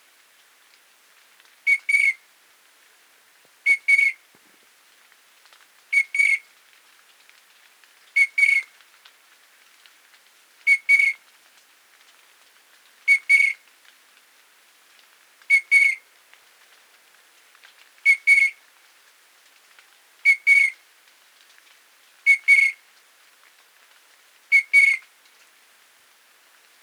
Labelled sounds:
Equatorial Antpitta (Grallaria saturata)
- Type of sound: song